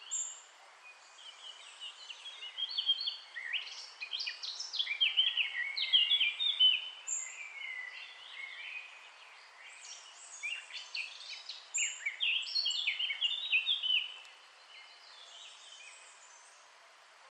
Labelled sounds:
Eurasian Blackcap (Sylvia atricapilla)
- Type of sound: song